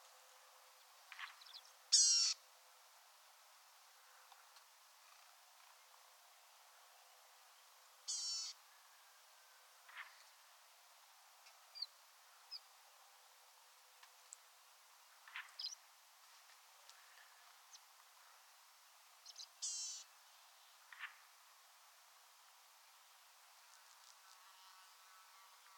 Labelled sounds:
Blue-grey Gnatcatcher (Polioptila caerulea)
- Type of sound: call